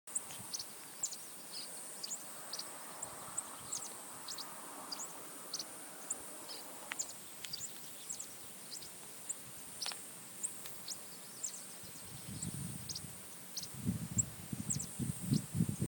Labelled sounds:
Botteri's Sparrow (Peucaea botterii)
- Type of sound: call
- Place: Madera Canyon, Santa Cruz Co., Arizona, United States
- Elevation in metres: 1500
- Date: 2013-06-02 09:00
- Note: Playback was used and the bird emerged immediately from the grass and proceeded to call for a few minutes straight but never included the trill portion of the song. There is a car driving past in the background